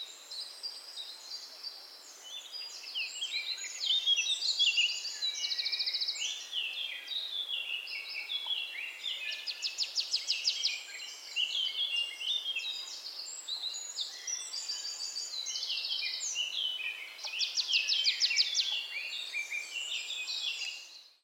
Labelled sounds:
Marsh Tit (Poecile palustris)
- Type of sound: song